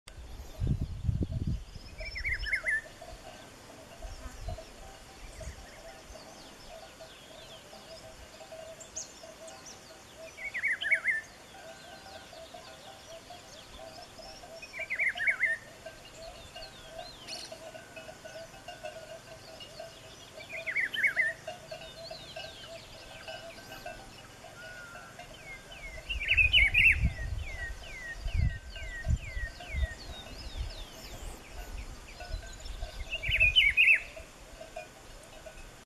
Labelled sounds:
Rufous-browed Peppershrike (Cyclarhis gujanensis)
- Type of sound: song
- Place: Potengi, Ceara, Brazil
- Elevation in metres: 550
- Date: 2013-02-24 08:30